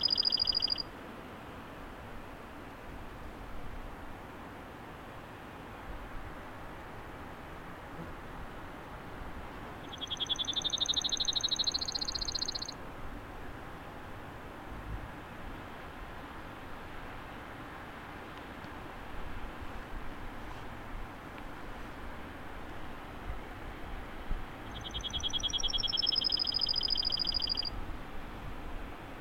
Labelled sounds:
Brewer's Sparrow (Spizella breweri)
- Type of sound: song